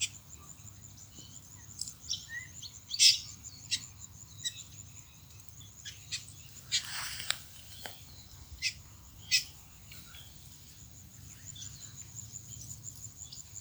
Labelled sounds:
Brown Honeyeater (Lichmera indistincta)
- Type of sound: call, song
- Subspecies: indistincta
- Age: adult
- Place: Muirhead, City of Darwin, Northern Territory, Australia
- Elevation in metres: 20
- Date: 2023-07-15 09:20
- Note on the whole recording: soft 'chit' calls, plus a few song phrases